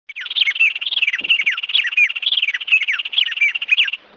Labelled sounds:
White-rumped Tanager (Cypsnagra hirundinacea)
- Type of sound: song
- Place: 5Brasília National Park, Brasília/DF., Brazil
- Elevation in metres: 1208
- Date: 2011-07-01 07:53
- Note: Cerrado (campo sujo)